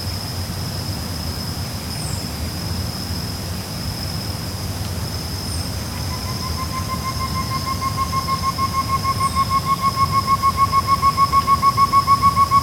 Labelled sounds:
Short-tailed Antthrush (Chamaeza campanisona)
- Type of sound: song